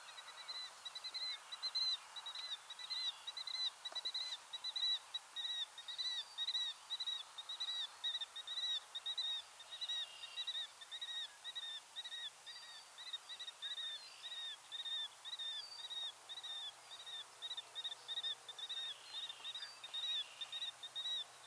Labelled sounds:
Killdeer (Charadrius vociferus)
- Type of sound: call
- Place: Chatham-Kent (near Morpeth), Chatham-Kent, Ontario, Canada
- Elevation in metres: 180
- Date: 2023-05-22 11:00